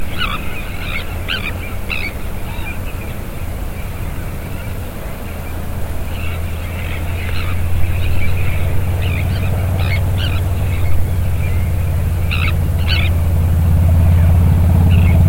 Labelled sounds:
Sandwich Tern (Thalasseus sandvicensis)
- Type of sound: flight call
- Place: Netherlands Kortedijk, Ouddorp, Zuid-Holland, Netherlands
- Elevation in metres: 0
- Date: 2011-05-01 14:30